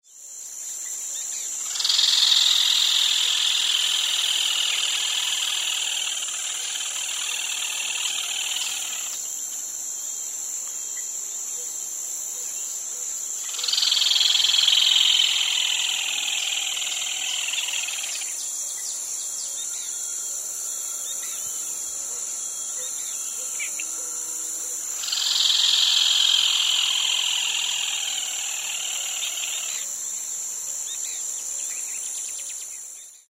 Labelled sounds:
White-throated Crake (Laterallus albigularis)
- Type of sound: song
- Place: Sendero Ecológico Guásimo, La Virginia, Risaralda, Colombia
- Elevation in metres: 1000
- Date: 2020-01-26 10:00